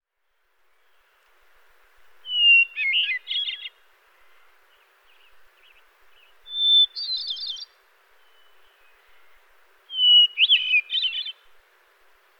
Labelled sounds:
Hermit Thrush (Catharus guttatus)
- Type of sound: song
- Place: May Lake, Yosemite NP, California, United States
- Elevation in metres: 2700
- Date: 2008-06-30 19:09